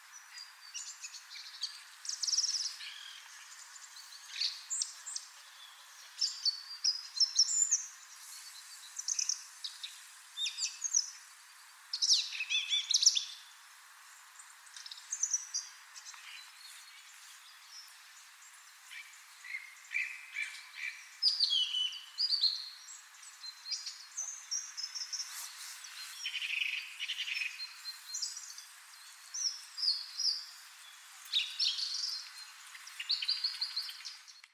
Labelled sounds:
Song Thrush (Turdus philomelos)
- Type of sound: song